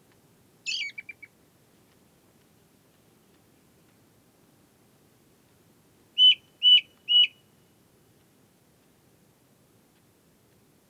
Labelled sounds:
Ring Ouzel (Turdus torquatus)
- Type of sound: song